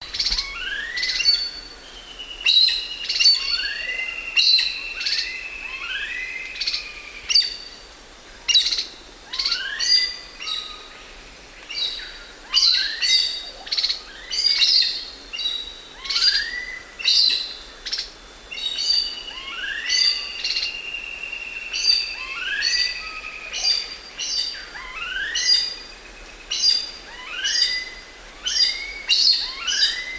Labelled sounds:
Black-faced Cotinga (Conioptilon mcilhennyi)
- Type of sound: call, song
- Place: Bolpebra, Nicolas Suarez, Pando Department, Bolivia
- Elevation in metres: 280
- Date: 2019-08-17 10:26